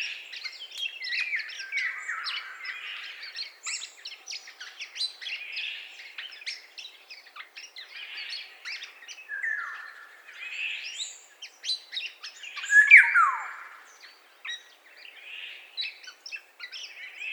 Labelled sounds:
Eurasian Golden Oriole (Oriolus oriolus)